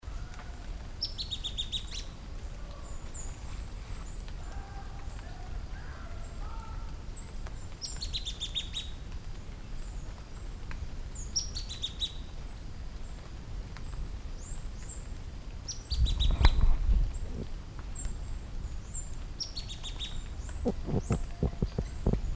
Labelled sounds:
Lesser Woodcreeper (Xiphorhynchus fuscus)
- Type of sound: song
- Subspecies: fuscus
- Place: Parque Nacional Itatiaia (Hotel Simon), Rio de Janeiro, Brazil
- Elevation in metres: 1080
- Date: 2004-02-24